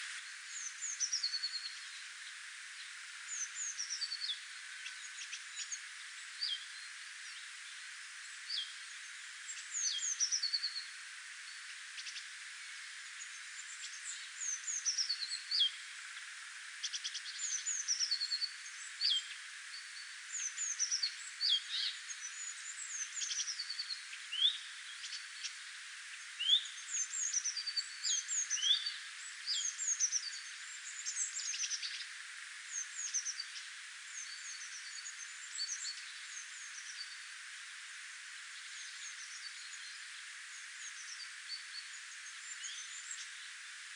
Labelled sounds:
Eurasian Blue Tit (Cyanistes caeruleus)
- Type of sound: song
- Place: Siebentischwald, Augsburg, Bavarian Swabia, Bavaria(katta 1), Germany
- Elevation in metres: 500
- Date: 2016-02-14 08:00